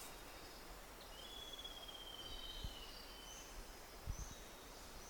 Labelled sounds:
Trilling Gnatwren (Ramphocaenus melanurus)
- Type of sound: Song
- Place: TCU Research Station, Costa Rica
- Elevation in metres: 600
- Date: 2011-03-18 07:15
- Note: primary forest, part of a understory mixed species flock